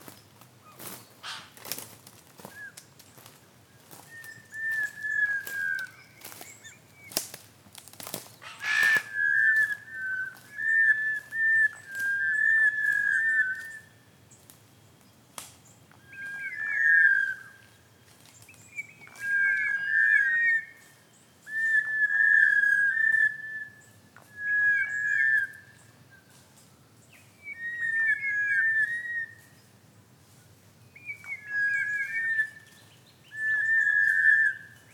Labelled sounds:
White-winged Chough (Corcorax melanorhamphos)
- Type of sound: alarm call, call
- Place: Mt Bold, Dorset Vale, Adelaide Hills Council, South Australia, Australia
- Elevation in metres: 400
- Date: 2018-01-08 12:00
- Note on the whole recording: A small group of choughs in a gum tree. They would only vocalise when I walked, making noise on the dry bark, leaves and twigs layering the ground beneath the trees (hence the crunching and rustling sounds at the beginning of the recording)